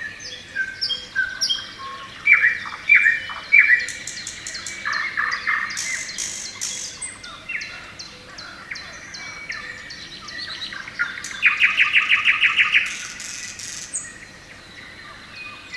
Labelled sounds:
Thrush Nightingale (Luscinia luscinia)
- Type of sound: song